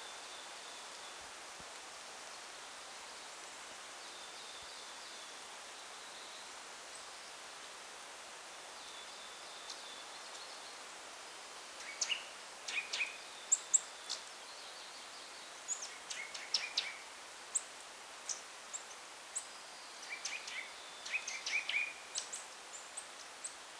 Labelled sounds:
Eurasian Nuthatch (Sitta europaea)